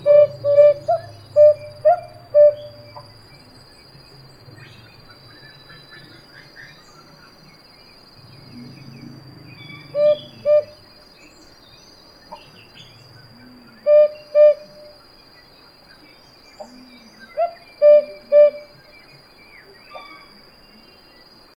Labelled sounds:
Sunda Cuckoo (Cuculus lepidus)
- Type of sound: song